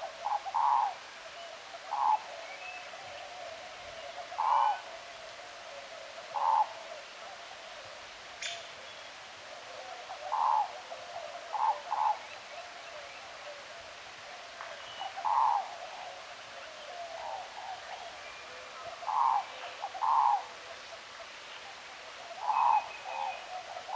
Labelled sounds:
Inca Dove (Columbina inca)
- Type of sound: call